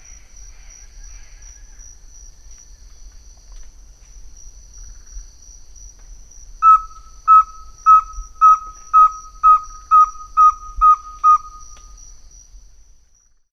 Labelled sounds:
Rusty-belted Tapaculo (Liosceles thoracicus)
- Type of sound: song